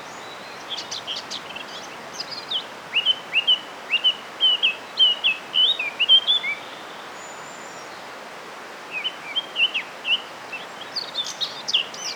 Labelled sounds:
Eurasian Blackcap (Sylvia atricapilla)
- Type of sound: song